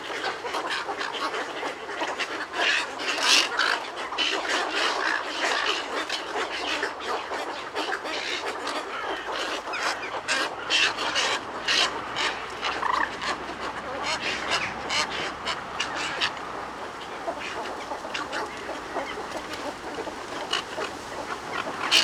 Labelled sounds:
Western Cattle Egret (Bubulcus ibis)